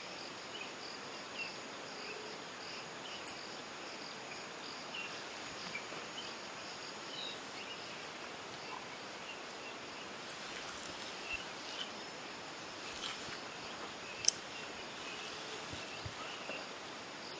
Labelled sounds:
Saffron-billed Sparrow (Arremon flavirostris)
- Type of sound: call